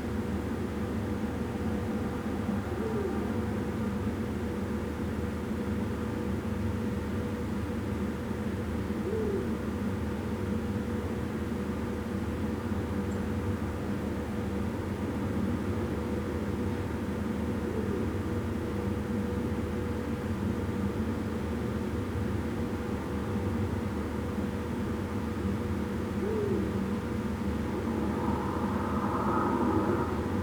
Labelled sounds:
Eurasian Eagle-Owl (Bubo bubo)
- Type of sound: song